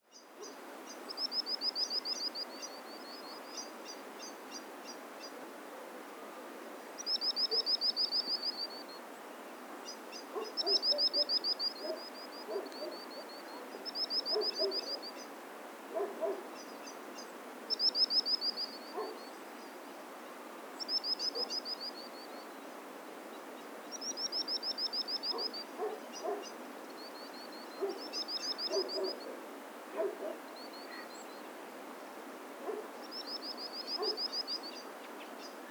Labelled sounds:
Common Sandpiper (Actitis hypoleucos)
- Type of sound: call, song
- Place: Vila Nova de Cacela (near Cacela Velha), Vila Real de Santo António, Faro, Portugal
- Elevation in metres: 0
- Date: 2019-10-20 18:55